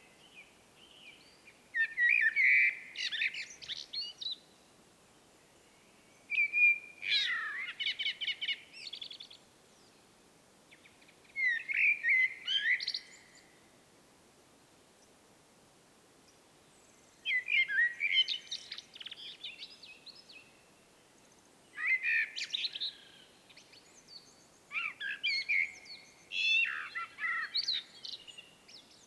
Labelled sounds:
Common Blackbird (Turdus merula)
- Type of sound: song